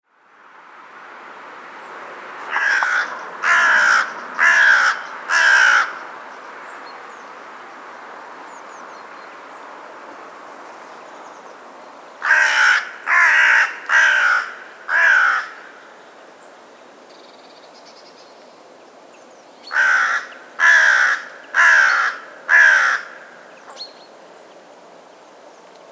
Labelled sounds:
Carrion Crow (Corvus corone)
- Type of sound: alarm call
- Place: Naturpark Stromberg-Heuchelberg, Baden-Württemberg, Germany
- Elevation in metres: 280
- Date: 2014-11-03
- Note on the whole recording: GROUND PREDATOR ALARM? Lands during first call sequence about 5 m high on a tree. Then looking down to ground while calling. Straightens up its body with each call. I couldn't see the cause for calling, but corresponding Blackbird alarm suggest a ground predator. Noon, farmland